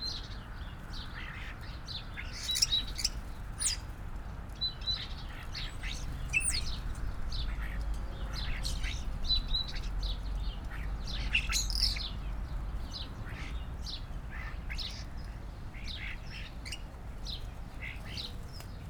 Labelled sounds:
Common Starling (Sturnus vulgaris)